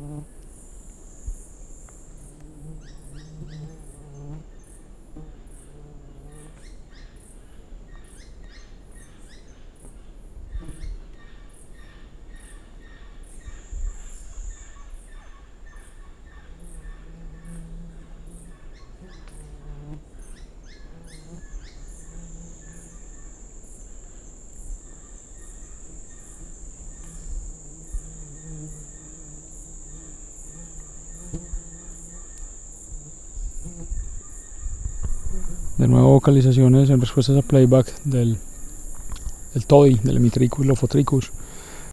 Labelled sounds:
Buff-throated Tody-Tyrant (Hemitriccus rufigularis)
- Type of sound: song